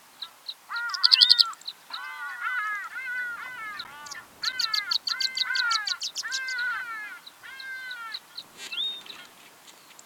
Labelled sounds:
Long-tailed Widowbird (Euplectes progne)